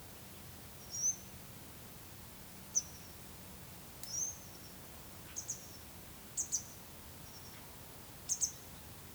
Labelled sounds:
Grey Wagtail (Motacilla cinerea)
- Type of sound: call
- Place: Suedsee, Laupheim, Biberach, Tübingen, Baden-Württemberg, Germany
- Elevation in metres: 500
- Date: 2023-09-09 09:00